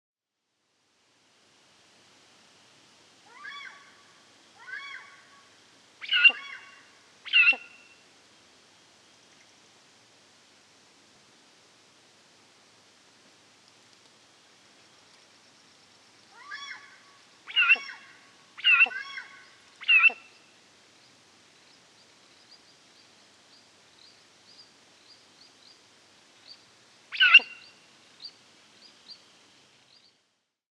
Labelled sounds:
Pink-eared Duck (Malacorhynchus membranaceus)
- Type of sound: call, song
- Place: Mount Wood Homestead area, Sturt NP, New South Wales, Australia
- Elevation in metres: 130
- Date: 2020-08-28 23:30